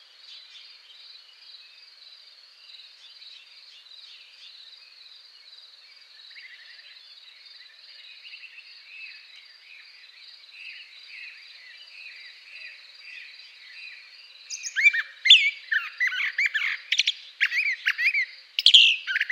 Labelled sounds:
Curve-billed Thrasher (Toxostoma curvirostre)
- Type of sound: song